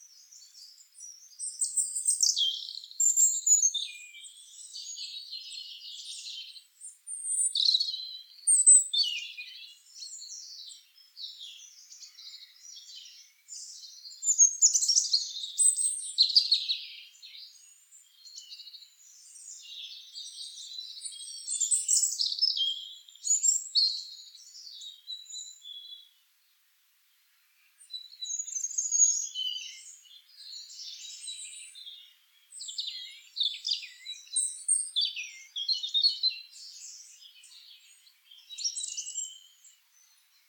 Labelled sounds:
European Robin (Erithacus rubecula)
- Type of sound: song
- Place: Geel, Antwerpen, Vlaanderen, Belgium
- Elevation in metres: 20
- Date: 2018-03-10 18:00